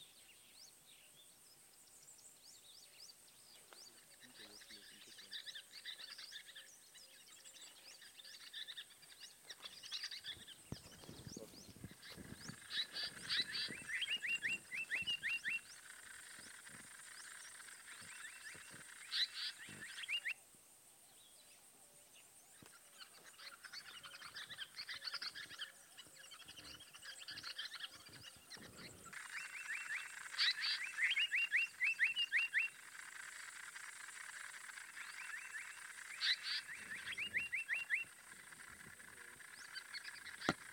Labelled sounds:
African Paradise Flycatcher (Terpsiphone viridis)